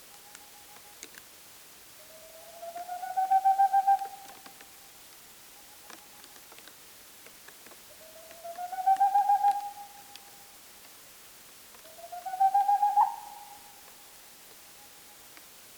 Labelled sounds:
Boreal Owl (Aegolius funereus)
- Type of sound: song, song when entering the nest
- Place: Grande-Rivière Château, Jura, Bourgogne-Franche-Comté, France
- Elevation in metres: 1100
- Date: 2021-04-09 23:00